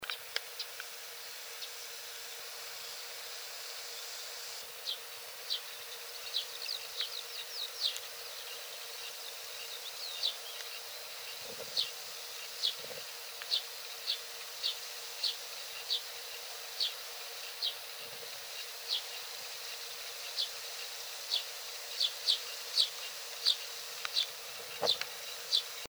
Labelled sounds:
Eurasian Tree Sparrow (Passer montanus)
- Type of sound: call, song
- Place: Roemerhof near Lauffen am Neckar, Germany
- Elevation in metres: 180
- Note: Natural vocalizations. First flight calls, then 'song'. Recorded with inferior equipment